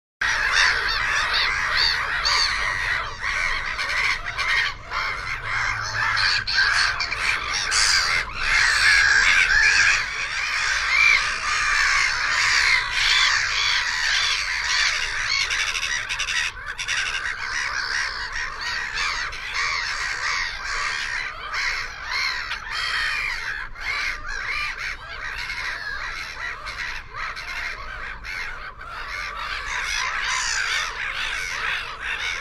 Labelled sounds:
Black-headed Gull (Chroicocephalus ridibundus)
- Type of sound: call
- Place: Hornborgarsjön, Västergötland, Sweden
- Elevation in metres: 130
- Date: 2010-04-22